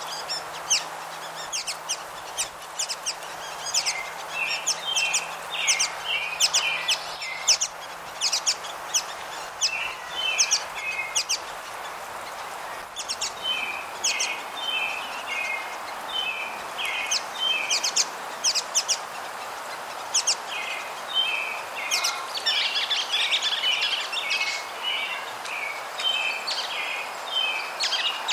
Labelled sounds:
Brown-headed Nuthatch (Sitta pusilla)
- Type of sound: call